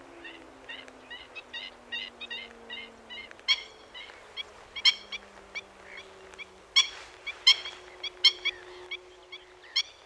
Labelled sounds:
Black-winged Stilt (Himantopus himantopus)
- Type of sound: flight call